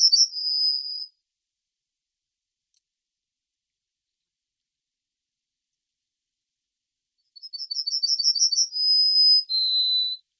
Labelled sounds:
Yellowhammer (Emberiza citrinella)
- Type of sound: song